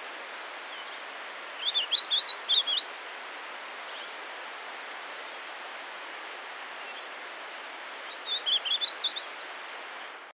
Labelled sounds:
Brown-capped Vireo (Vireo leucophrys)
- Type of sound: song